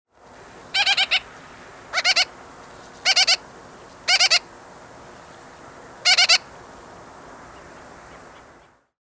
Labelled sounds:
Gull-billed Tern (Gelochelidon nilotica)
- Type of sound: alarm call, flight call
- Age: adult
- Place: Obsidian Butte, Salton Sea, Imperial Co., California, United States
- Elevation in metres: -70
- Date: 2020-07-09 09:21
- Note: alarm in flight over my head due to me walking in the area